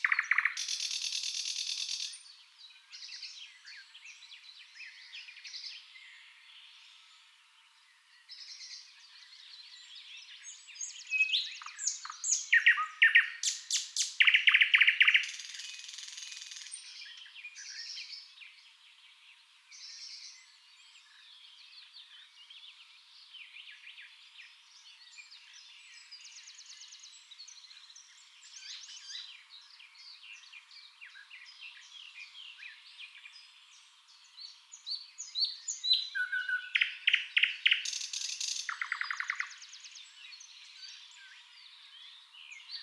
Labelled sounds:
Thrush Nightingale (Luscinia luscinia)
- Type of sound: song